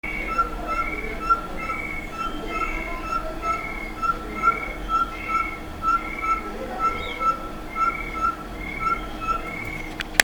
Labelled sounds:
Cloud-forest Pygmy Owl (Glaucidium nubicola)
- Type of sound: song
- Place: Pnn Tatama, Municipio de Pueblo Rico, Colombia
- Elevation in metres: 1800
- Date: 2010-01-20 08:00